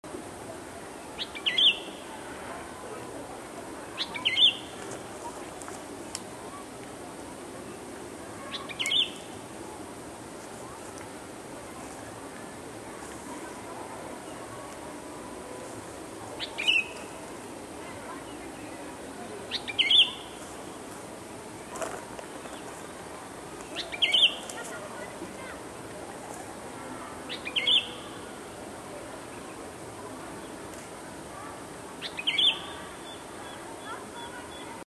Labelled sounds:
Sooty-headed Bulbul (Pycnonotus aurigaster)
- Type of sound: song
- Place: Sumowono, Semarang, Jawa Tengah, Indonesia
- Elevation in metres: 1400
- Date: 2016-10-02 09:30